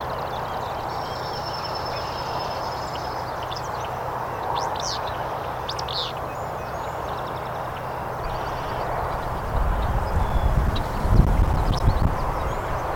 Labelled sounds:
Willow Flycatcher (Empidonax traillii)
- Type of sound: call
- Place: Nortel Marsh, Canada
- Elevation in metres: 70
- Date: 2017-06-18 08:00
- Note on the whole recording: Recorded using Tascam DR-05 and Sennheiser ME66. Amplified in Audacity. Same individual as XC393133